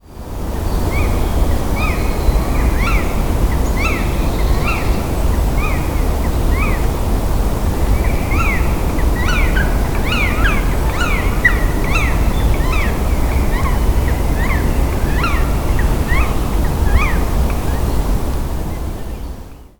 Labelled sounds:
Black Woodpecker (Dryocopus martius)
- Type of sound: call
- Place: Watermael-Boitsfort, Brussels, Belgium
- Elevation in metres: 140
- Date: 2013-04-22 19:30